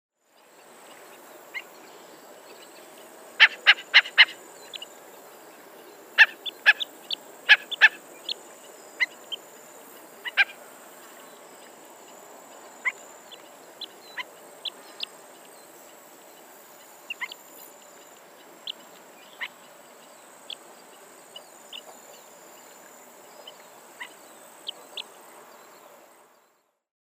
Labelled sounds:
Black-necked Stilt (Himantopus mexicanus)
- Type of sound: alarm call
- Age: juvenile
- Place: Biolab Road, Canaveral National Seashore, Brevard County, Florida, United States
- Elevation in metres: 0
- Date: 2013-07-16 10:35
- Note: adult with full-grown juvenile